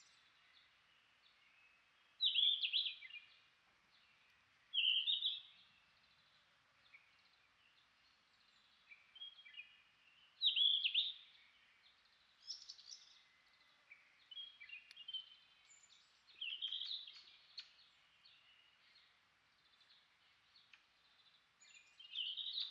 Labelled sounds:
Yellow-rumped Flycatcher (Ficedula zanthopygia)
- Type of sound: song